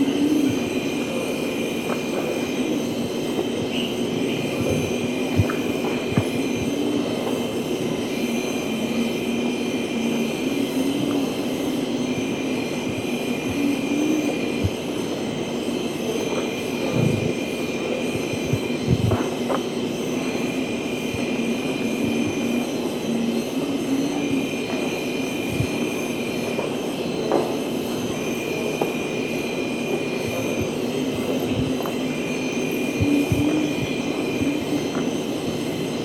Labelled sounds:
Nocturnal Curassow (Nothocrax urumutum)
- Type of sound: song